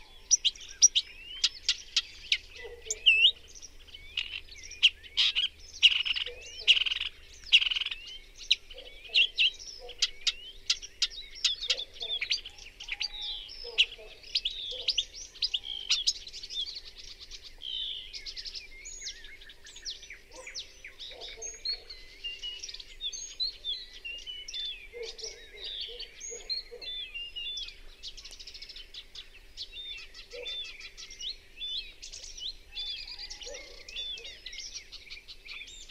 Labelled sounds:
Marsh Warbler (Acrocephalus palustris)
- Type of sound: song